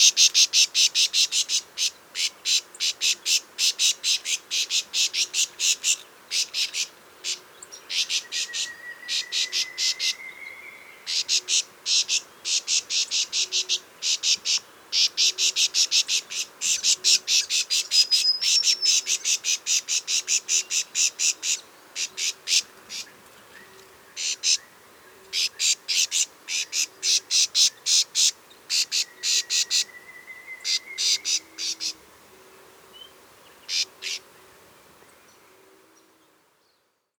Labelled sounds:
Tasmanian Scrubwren (Sericornis humilis)
- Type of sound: call